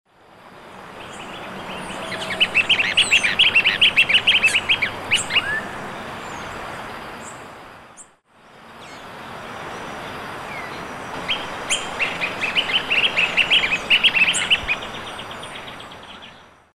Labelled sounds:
Sooty-headed Tyrannulet (Phyllomyias griseiceps)
- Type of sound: calls
- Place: Santo Domingo: 'Tinalandia', Ecuador
- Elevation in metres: 800